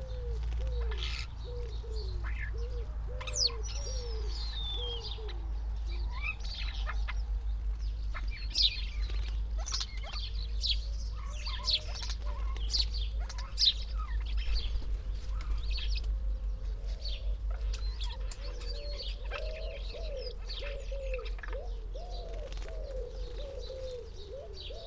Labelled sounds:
Common Starling (Sturnus vulgaris)